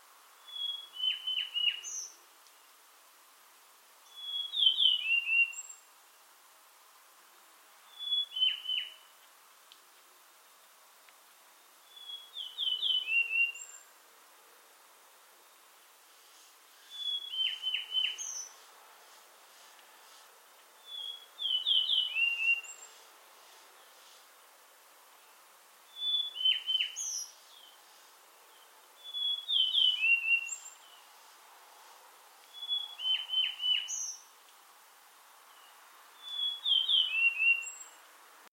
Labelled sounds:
Brown Scrub Robin (Cercotrichas signata)
- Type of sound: song